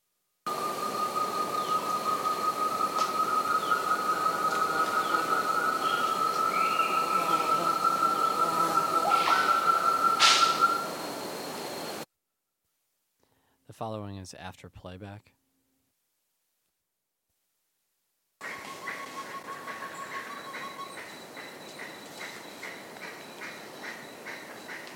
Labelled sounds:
Schwartz's Antthrush (Chamaeza turdina)
- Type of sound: song
- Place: Río Gazaunta cuenca alta, Miralindo, Medina, Cundinamarca, Colombia
- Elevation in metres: 1200
- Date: 1997-11-01